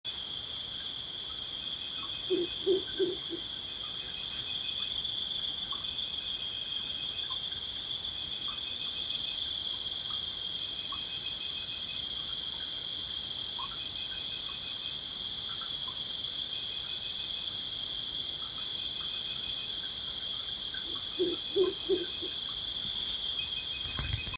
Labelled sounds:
Mottled Owl (Strix virgata)
- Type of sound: song
- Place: Parque Nacional Iguazú (Ruta 101), Argentina
- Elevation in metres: 240
- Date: 2022-05-07 09:00